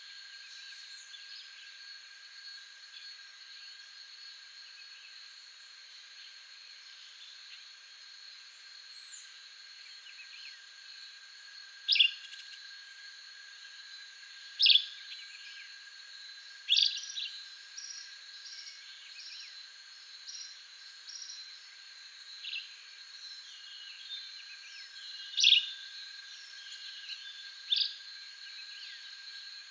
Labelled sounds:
Yellow-green Vireo (Vireo flavoviridis)
- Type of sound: song